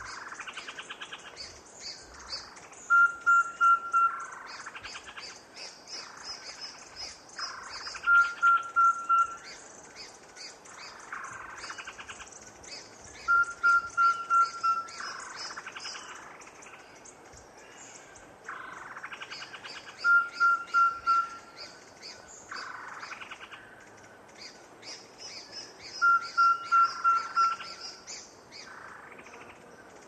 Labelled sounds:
Central American Pygmy Owl (Glaucidium griseiceps)
- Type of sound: song